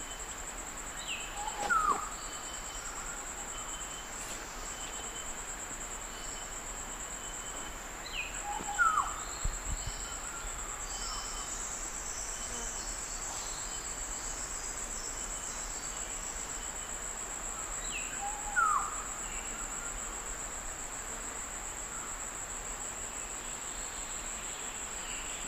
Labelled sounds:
Sao Tome Oriole (Oriolus crassirostris)
- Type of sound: song